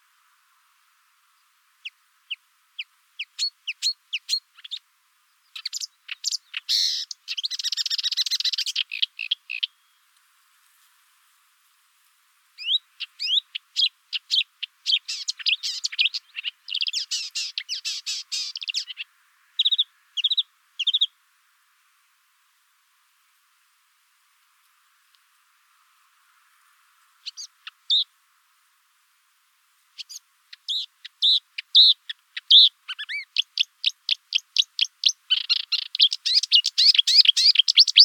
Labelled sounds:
Marsh Warbler (Acrocephalus palustris)
- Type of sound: song